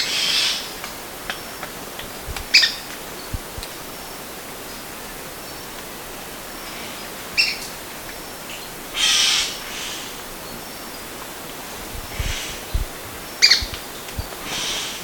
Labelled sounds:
Stub-tailed Spadebill (Platyrinchus cancrominus)
- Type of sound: call